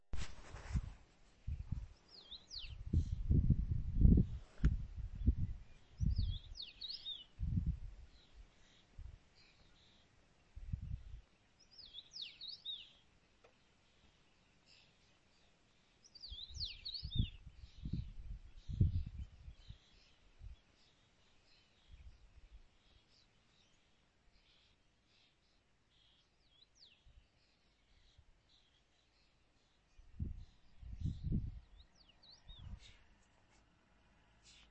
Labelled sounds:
Common Rosefinch (Carpodacus erythrinus)
- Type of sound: song
- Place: Bigton, Shetland Islands, Scotland, United Kingdom
- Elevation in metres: 20
- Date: 2020-06-29 06:30